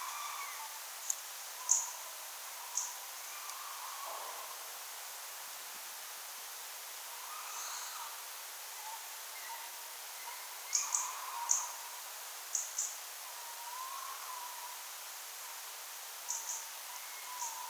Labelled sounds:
Tawny Owl (Strix aluco)
- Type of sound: duet